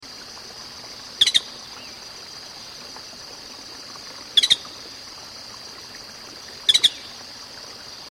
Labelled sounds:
Blackish Rail (Pardirallus nigricans)
- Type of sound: call
- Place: Boa Nova, Wet Forest, state of Bahia, Brazil
- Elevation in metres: 760
- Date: 2005-10-03 17:40